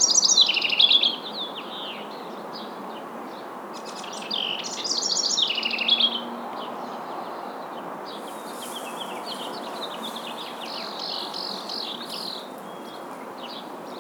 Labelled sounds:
House Wren (Troglodytes aedon)
- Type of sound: call